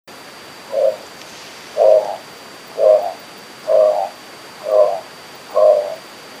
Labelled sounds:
Gould's Toucanet (Selenidera gouldii)
- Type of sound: song
- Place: Porto Franco, Maranhão Ecopousada Brasil, Brazil
- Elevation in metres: 280
- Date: 2018-07-11 17:12